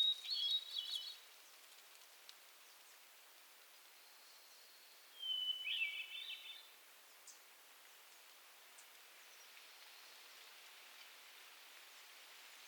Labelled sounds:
Hermit Thrush (Catharus guttatus)
- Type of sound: song